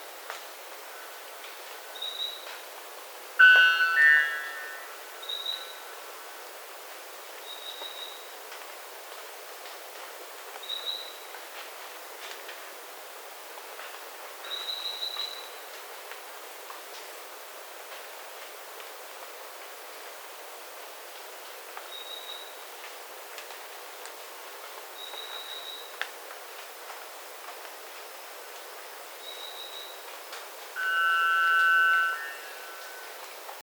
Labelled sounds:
White Bellbird (Procnias albus)
- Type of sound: song